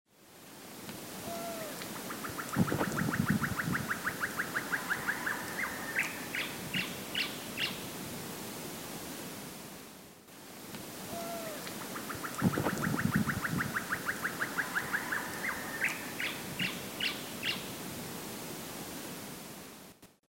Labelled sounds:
Pacific Pygmy Owl (Glaucidium peruanum)
- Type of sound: call, song
- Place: Reserva Natural La Ceiba (Zapotillo - Loja) Cabeza de Toro, Ecuador
- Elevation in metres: 460
- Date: 2014-09-05 06:00